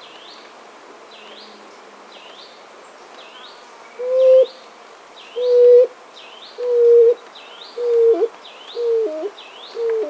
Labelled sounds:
Lesser Roadrunner (Geococcyx velox)
- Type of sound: song